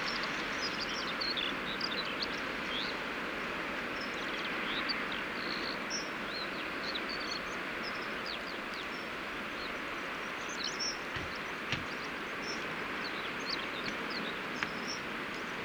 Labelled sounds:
Eurasian Skylark (Alauda arvensis)
- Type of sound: song, subsong, Shy subsong
- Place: Arrondissement de Quimper (near Cléden-Cap-Sizun), Finistere, Brittany, France
- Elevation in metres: 50
- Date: 2023-12-23 08:30